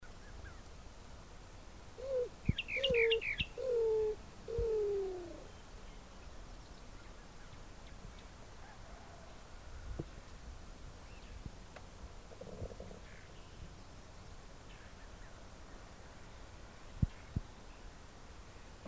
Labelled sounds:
Greater Roadrunner (Geococcyx californianus)
- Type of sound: song
- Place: San Telmo, Baja California, Mexico
- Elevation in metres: 50
- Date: 2006-05-08